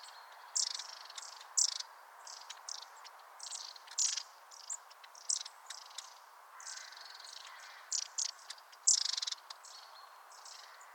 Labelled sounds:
Long-tailed Tit (Aegithalos caudatus)